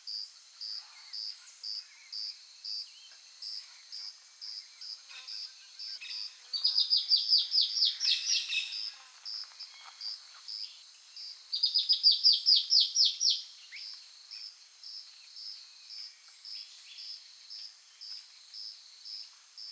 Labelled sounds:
Black-throated Antbird (Myrmophylax atrothorax)
- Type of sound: song